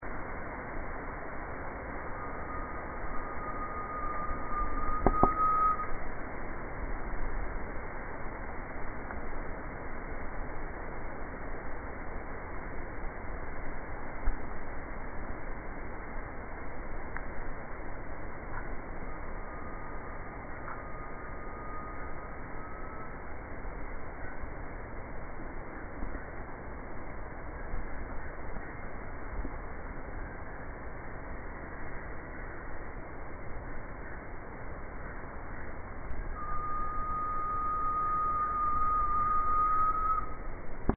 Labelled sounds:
Black-crowned Pitta (Erythropitta ussheri)
- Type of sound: song
- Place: Rainforest Discovery Centre, Sandakan, Sabah, Malaysia
- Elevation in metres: 50
- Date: 2016-01-28 15:30